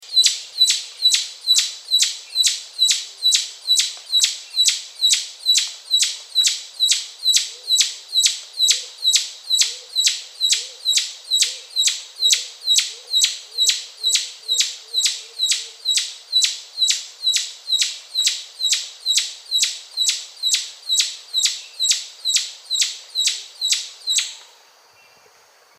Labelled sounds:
Rufous-naped Bellbird (Aleadryas rufinucha)
- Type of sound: call
- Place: Arfak Mountains, Indonesia
- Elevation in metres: 1600
- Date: 2009-08-09